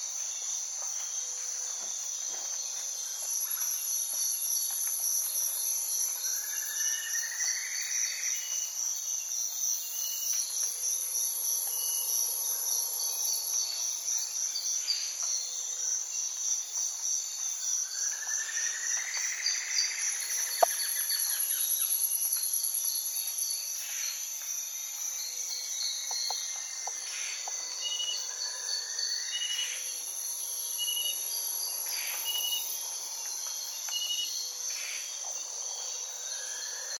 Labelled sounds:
Plain-brown Woodcreeper (Dendrocincla fuliginosa)